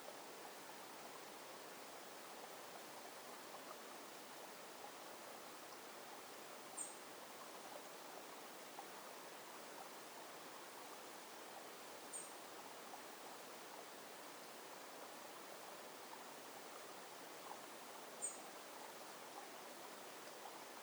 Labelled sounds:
European Robin (Erithacus rubecula)
- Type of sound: call